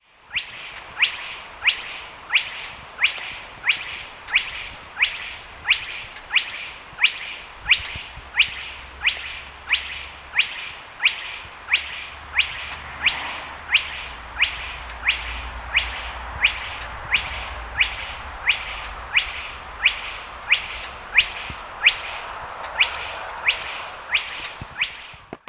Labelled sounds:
Spotted Crake (Porzana porzana)
- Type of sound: song
- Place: Medvik Hudiksvall County, Gävleborgs län, Sweden
- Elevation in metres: 30
- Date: 2023-06-02 00:10